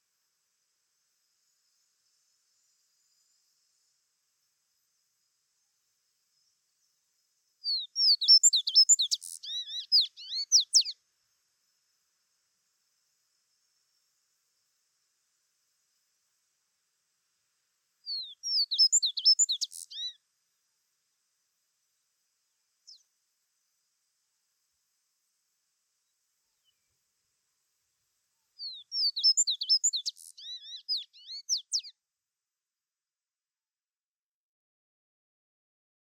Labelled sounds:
Ruddy-breasted Seedeater (Sporophila minuta)
- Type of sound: song